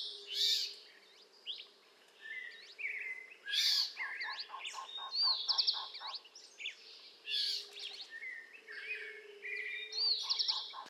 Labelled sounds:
Rufous-backed Thrush (Turdus rufopalliatus)
- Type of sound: song